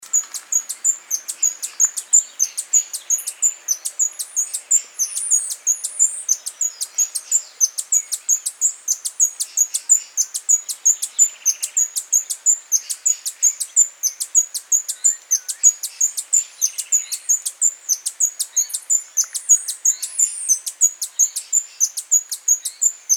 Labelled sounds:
Planalto Hermit (Phaethornis pretrei)
- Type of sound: song
- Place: Serra de Baturité, Ceará, Brazil
- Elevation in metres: 800
- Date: 2013-01-14 17:00
- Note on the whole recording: Response to playback from a bird about 3m up in scrubby second-growth along edge of a wet valley bottom near houses